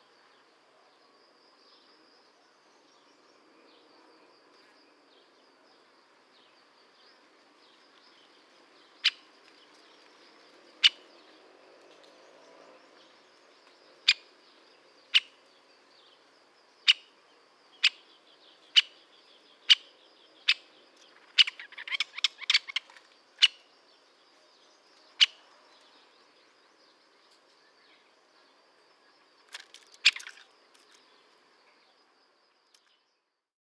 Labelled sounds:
Sind Woodpecker (Dendrocopos assimilis)
- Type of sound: call